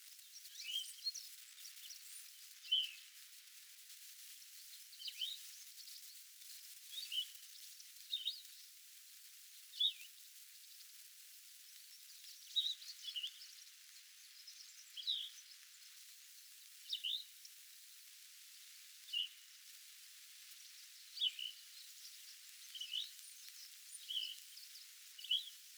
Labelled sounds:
Cassin's Vireo (Vireo cassinii)
- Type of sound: song